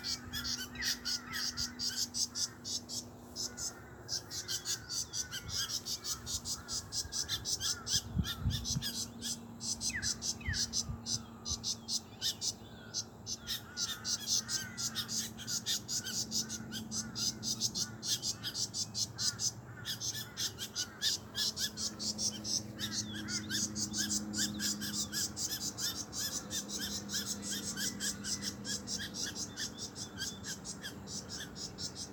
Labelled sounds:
Lewin's Honeyeater (Meliphaga lewinii)
- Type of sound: alarm call